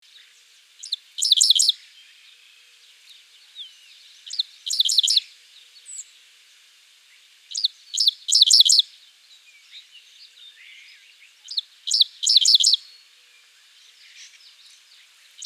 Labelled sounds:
Dickcissel (Spiza americana)
- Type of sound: song
- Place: Dordt College Prairie, Sioux, Iowa, United States
- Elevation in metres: 440
- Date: 2013-07-14 06:46
- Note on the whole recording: Individual #4 recorded today. Singing from a perch about 10m up in a small tree at the edge of a small patch of restored tallgrass prairie. The territory of this bird was very near to the bird in XC142655. Recorded with Olympus LS-10S and homemade parabolic reflector. Filtered below 2.5kHz for traffic/wind